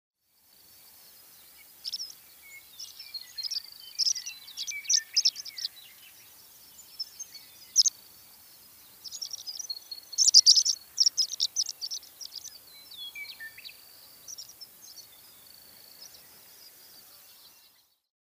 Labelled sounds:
Horned Lark (Eremophila alpestris)
- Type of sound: flight call
- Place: BLM grasslands, north of Glasgow, Valley County, Montana, United States
- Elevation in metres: 850
- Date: 2015-06-05 09:01
- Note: presumed pair interaction in flight as I had witnessed before this recording